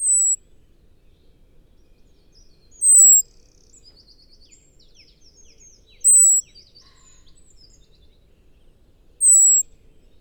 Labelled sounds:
Song Thrush (Turdus philomelos)